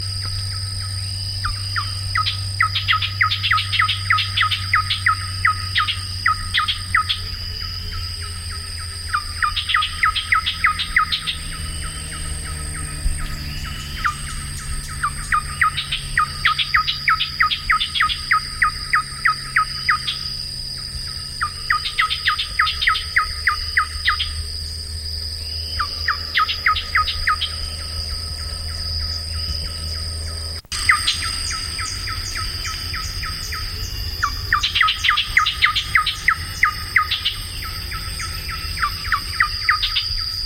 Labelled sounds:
Bold-striped Tit-Babbler (Mixornis bornensis)
- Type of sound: song
- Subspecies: javanicus
- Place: Yanlapa, Tenjo, Bogor, Jawa Barat, Indonesia
- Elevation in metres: 90
- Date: 1986-04-30 08:57